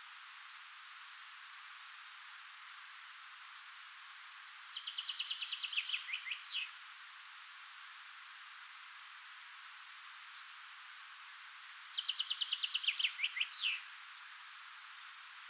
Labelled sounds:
Common Chaffinch (Fringilla coelebs)
- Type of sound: song